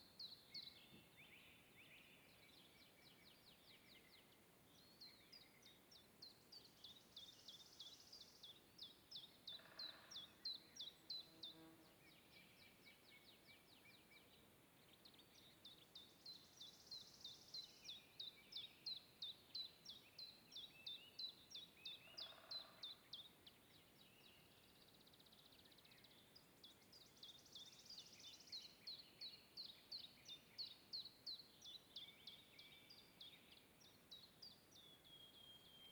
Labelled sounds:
Common Chiffchaff (Phylloscopus collybita)
- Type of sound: song